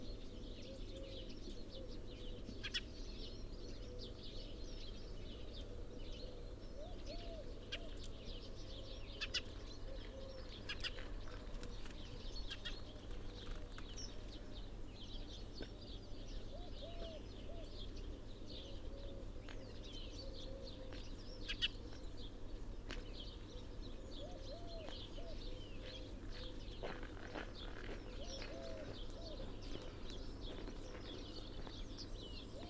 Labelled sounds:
Eurasian Tree Sparrow (Passer montanus)
- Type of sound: call
- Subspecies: montanus
- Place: Ryedale District, (near Helperthorpe), North Yorkshire, England, United Kingdom
- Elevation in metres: 80
- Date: 2021-02-11 07:09